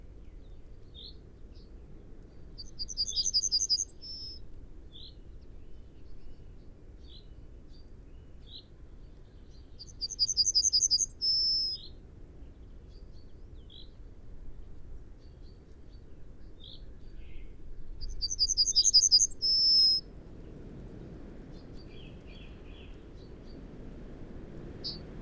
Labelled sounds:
Yellowhammer (Emberiza citrinella)
- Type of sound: song
- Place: Ryedale District (near West Lutton), North Yorkshire, England, United Kingdom
- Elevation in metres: 90
- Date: 2015-03-30 05:51